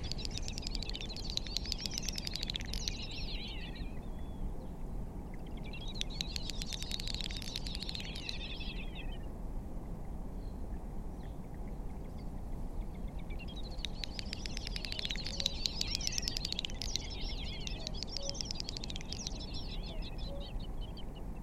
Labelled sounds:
Great Snipe (Gallinago media)